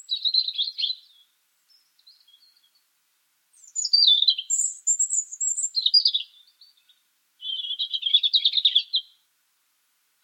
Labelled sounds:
European Robin (Erithacus rubecula)
- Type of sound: song